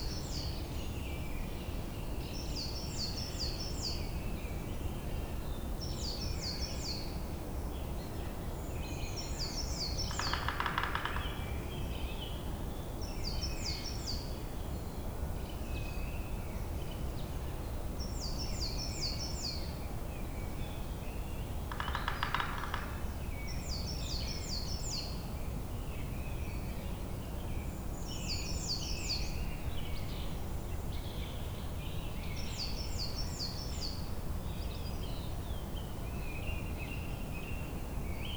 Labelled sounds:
Great Spotted Woodpecker (Dendrocopos major)